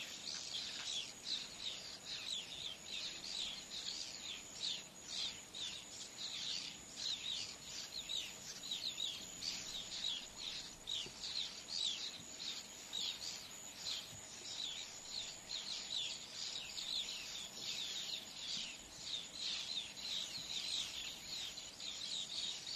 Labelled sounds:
Whiskered Tern (Chlidonias hybrida)